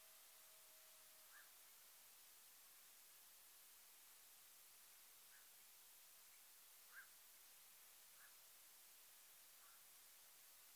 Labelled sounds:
Black-crowned Night Heron (Nycticorax nycticorax)
- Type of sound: nocturnal flight call
- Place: Garraf (near Vilanova i la Geltrú), Barcelona, Catalunya, Spain
- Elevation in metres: 20
- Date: 2020-03-24 23:00